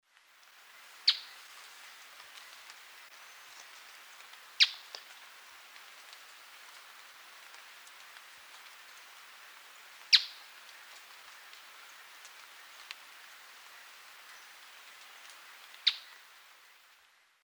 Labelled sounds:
Ash-colored Tapaculo (Myornis senilis)
- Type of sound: call, subsong
- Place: Napo: 'Cabañas San Isidro', 1-2 km SW Cosanga, Ecuador
- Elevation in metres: 2050